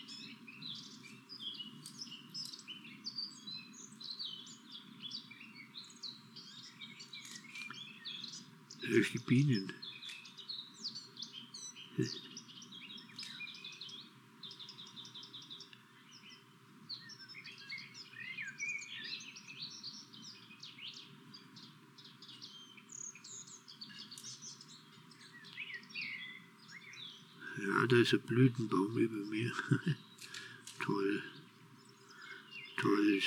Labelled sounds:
Eurasian Blackcap (Sylvia atricapilla)
- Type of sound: song